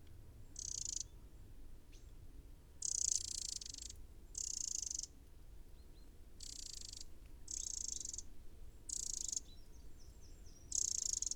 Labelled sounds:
Eurasian Wren (Troglodytes troglodytes)
- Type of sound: call